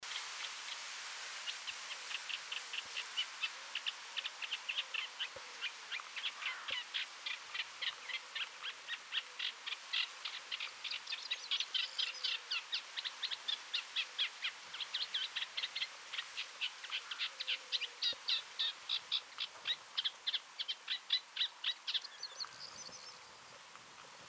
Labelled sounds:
Eurasian Reed Warbler (Acrocephalus scirpaceus)
- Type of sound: song
- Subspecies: scirpaceus
- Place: Fen End Farm, (near Cottenham), Cambridgeshire, England, United Kingdom
- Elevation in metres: 0
- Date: 2019-07-25 05:53